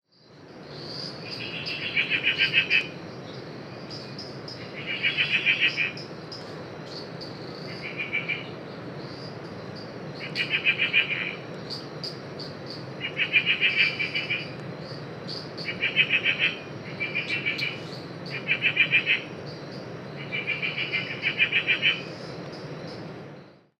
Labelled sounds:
Tyler's Tree Frog (Litoria tyleri)
- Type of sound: advertisement call
- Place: Barcoongere, Coffs Harbour City Council, New South Wales, Australia
- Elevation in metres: 40
- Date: 2015-10-17 19:30